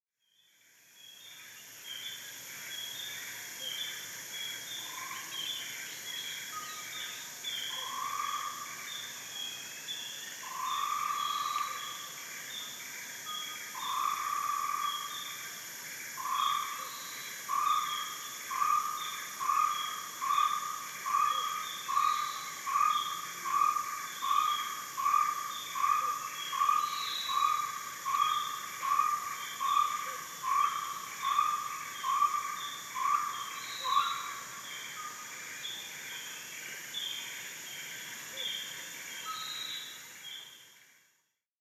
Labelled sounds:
Yellow-crowned Barbet (Psilopogon henricii)
- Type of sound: call
- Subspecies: brachyrhynchus
- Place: Tawau Hills Park HQ, Sabah, Malaysia
- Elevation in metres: 280
- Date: 2019-09-14 07:00